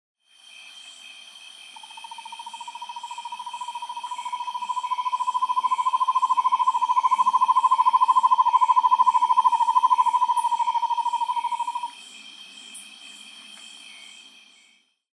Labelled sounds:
Black-capped Screech Owl (Megascops atricapilla)
- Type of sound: song
- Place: Parque Natural Augusto Rushi, São José dos Campos, SP, Brazil
- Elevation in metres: 750
- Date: 2012-01-05 21:30